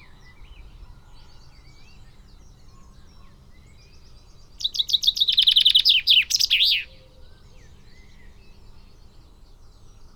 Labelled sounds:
Common Chaffinch (Fringilla coelebs)
- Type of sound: song